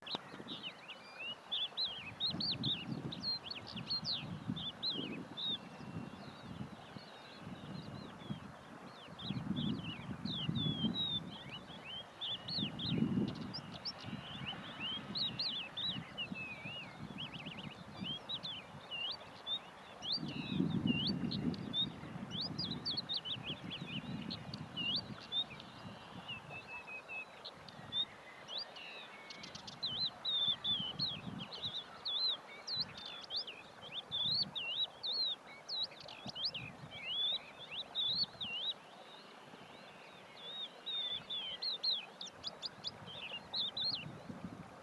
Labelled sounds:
Crested Lark (Galerida cristata)
- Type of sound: imitation, song
- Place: L'horta de Godella (near Godella), Valencia, Comunidad Valenciana, Spain
- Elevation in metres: 30
- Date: 2021-06-14 19:30